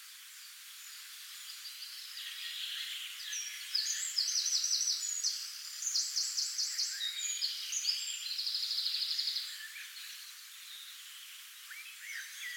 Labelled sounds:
Eurasian Wren (Troglodytes troglodytes)
- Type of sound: song